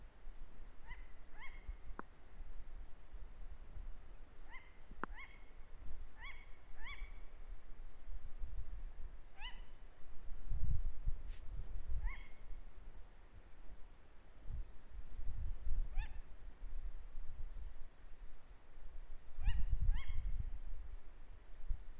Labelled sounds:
Tawny Owl (Strix aluco)
- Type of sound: call
- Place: Pallars Jussà (near La Torre de Cabdella), Lleida, Catalunya, Spain
- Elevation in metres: 1300
- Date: 2020-09-13 05:00